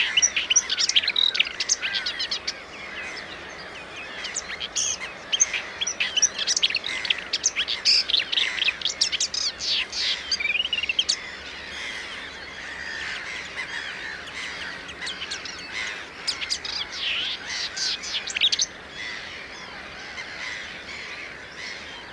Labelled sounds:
Marsh Warbler (Acrocephalus palustris)
- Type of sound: song